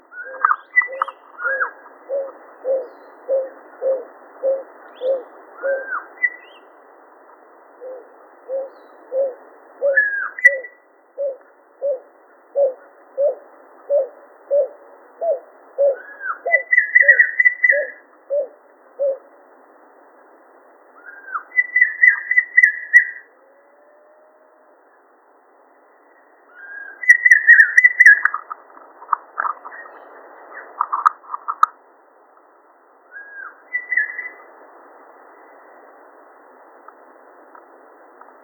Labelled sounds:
Narina Trogon (Apaloderma narina)
- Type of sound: call
- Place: Makhado (near Louis Trichardt), Far North, Limpopo, South Africa
- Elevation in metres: 1100
- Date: 2018-11-24 06:00
- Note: Noise filtered